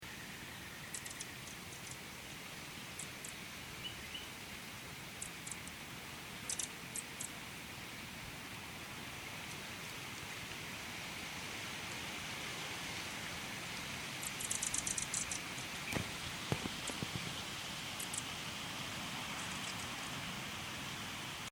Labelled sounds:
Red-backed Fairywren (Malurus melanocephalus)
- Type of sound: alarm call
- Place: Waterbank, Western Australia, Australia
- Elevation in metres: 110
- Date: 2012-06-23 15:00